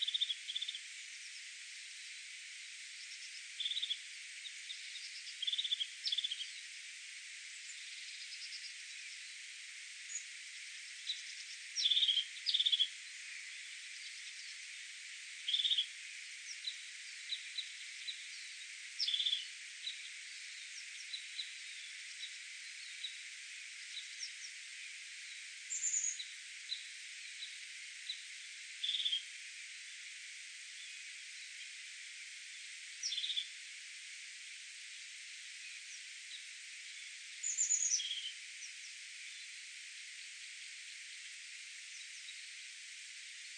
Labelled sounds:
European Crested Tit (Lophophanes cristatus)
- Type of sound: call